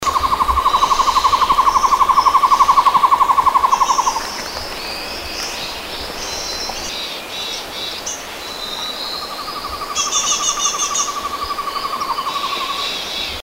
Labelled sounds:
Asian Barred Owlet (Glaucidium cuculoides)
- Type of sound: song
- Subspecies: austerum
- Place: Tingtibi, Zhemgang, Bhutan
- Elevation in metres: 850
- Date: 2012-11-12 16:00
- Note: Calling from deep in the woods up an embankment